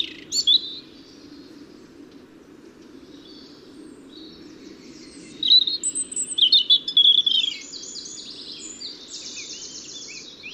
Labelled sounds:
European Robin (Erithacus rubecula)
- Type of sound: song